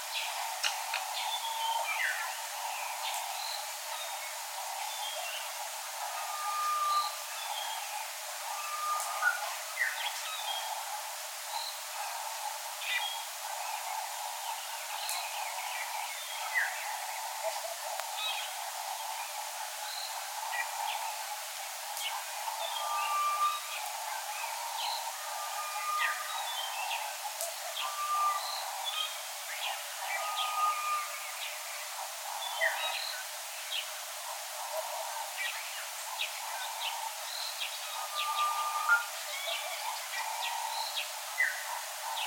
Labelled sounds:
Grey-headed Bushshrike (Malaconotus blanchoti)
- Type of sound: call